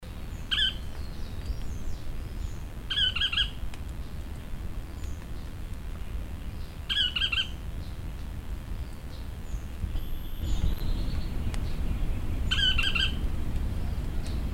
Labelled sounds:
White-eyed Foliage-gleaner (Automolus leucophthalmus)
- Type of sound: song
- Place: RPPN Solo Sagrado, São Paulo - SP, Brazil
- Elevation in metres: 800
- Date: 2010-09-22 07:30